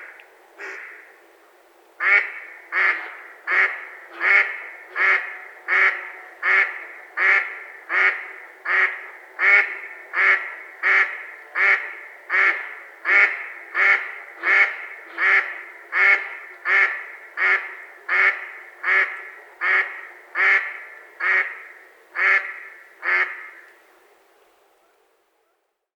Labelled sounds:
Mallard (Anas platyrhynchos)
- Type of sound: call